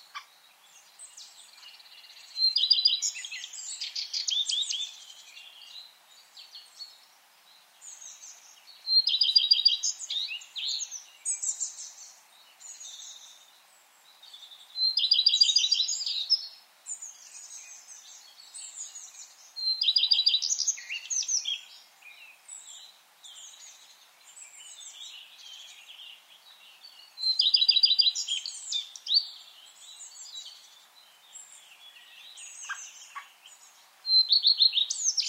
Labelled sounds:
Common Redstart (Phoenicurus phoenicurus)
- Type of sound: song